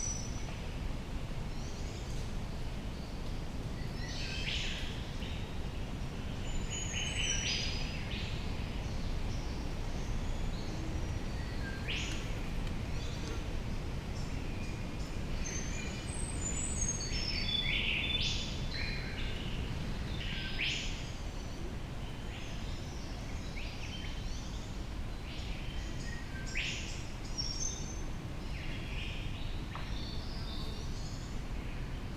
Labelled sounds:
Grey Fantail (Rhipidura albiscapa)
- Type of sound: song